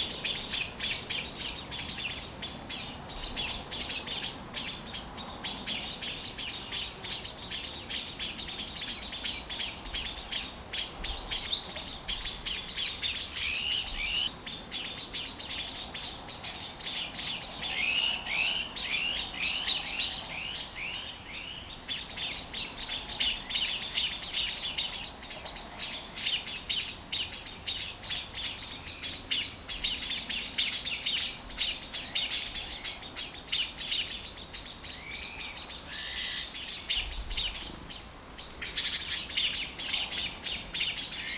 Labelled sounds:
Common Blackbird (Turdus merula)
- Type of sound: alarm call